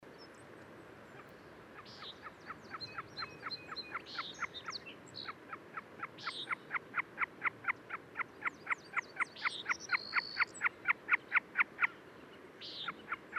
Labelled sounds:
Wilson's Snipe (Gallinago delicata)
- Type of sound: call
- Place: CottonwoodMeadow, Elko County, Nevada, United States
- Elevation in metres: 1800
- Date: 2019-06-12 09:06
- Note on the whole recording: Scolding bird flew in and perched on a fence post about 10 feet from me and kept scolding until flying off